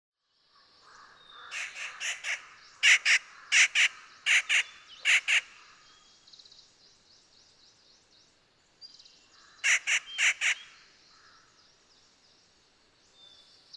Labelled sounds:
Kashmir Nutcracker (Nucifraga multipunctata)
- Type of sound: call
- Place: Yusmarg, Kashmir, India
- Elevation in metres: 2400
- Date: 2019-06-26 08:30
- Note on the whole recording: Natural vocalization; calls from a bird perched about 2m off the ground in dense mixed pine-spruce forest